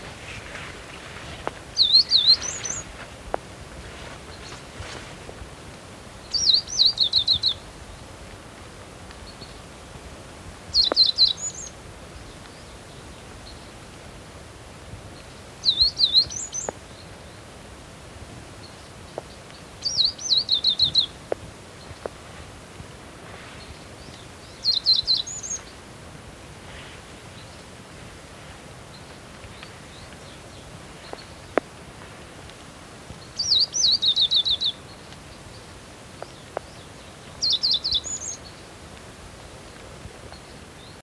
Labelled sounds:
Yellow-breasted Brushfinch (Atlapetes latinuchus)
- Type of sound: song